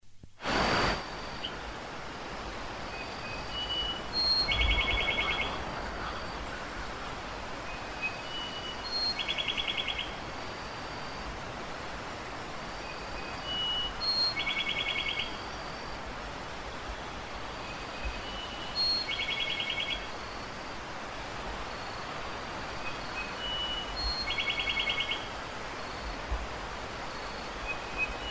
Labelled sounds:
Chestnut-breasted Wren (Cyphorhinus thoracicus)
- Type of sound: song
- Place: Peru Cock-of-the-Rock Lodge, San Pedro, Pilcopata Road, Dpto. Cusco About 3km down rd from the lodge, Peru
- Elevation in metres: 1250
- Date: 2005-10-17 08:30